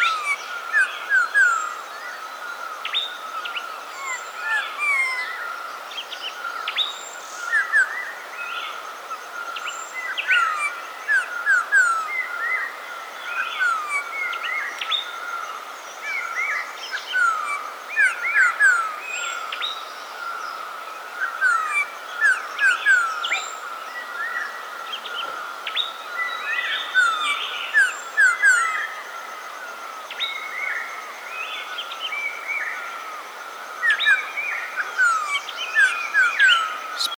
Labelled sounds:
Spot-winged Grosbeak (Mycerobas melanozanthos)
- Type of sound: song